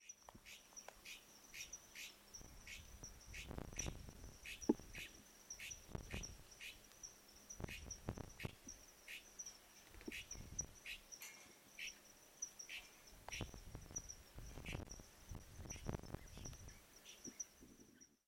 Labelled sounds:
Hooded Wheatear (Oenanthe monacha)
- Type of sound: begging call
- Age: juvenile
- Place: Masafi, Ras al Khaimah, United Arab Emirates
- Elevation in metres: 480
- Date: 2018-05-18 07:00
- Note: Juvenile bird begging between being fed by nearby male, on rock wall by road. High pass filter applied to reduce wind hum. Calls very quiet, despite bird being at close range (it, and the attendant male) were very tame. Location marked is the general area but not the exact location of this bird